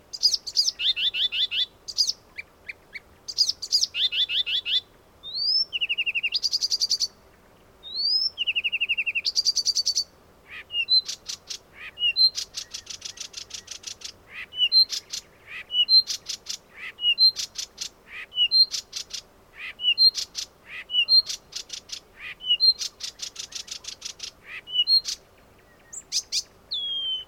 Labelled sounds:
Blyth's Reed Warbler (Acrocephalus dumetorum)
- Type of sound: song